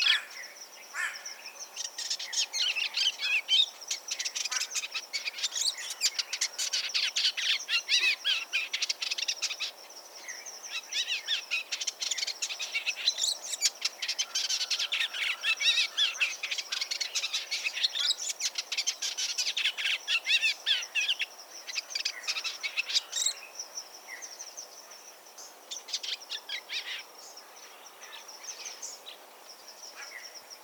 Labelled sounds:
Eastern Olivaceous Warbler (Iduna pallida)
- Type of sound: song